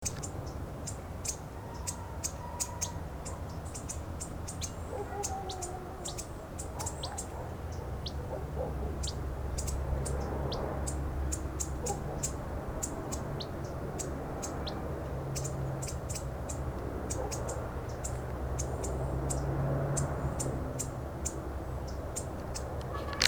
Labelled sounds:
Least Flycatcher (Empidonax minimus)
- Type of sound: call
- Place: El Tizatillo, near Tegucigalpa, Honduras
- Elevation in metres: 1300
- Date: 2016-12-24 08:00